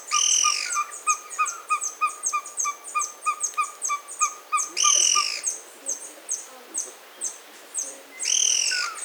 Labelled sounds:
Pale-eyed Pygmy Tyrant (Atalotriccus pilaris)
- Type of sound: call, song
- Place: Ecoparque Los Besotes, Valledupar, Cesar, Colombia
- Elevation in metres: 900
- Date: 2018-12-08 09:00